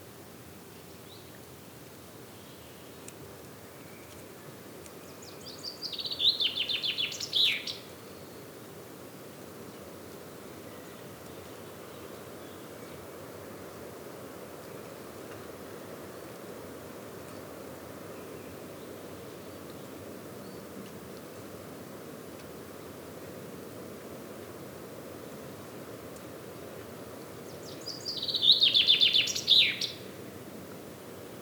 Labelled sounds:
Common Chaffinch (Fringilla coelebs)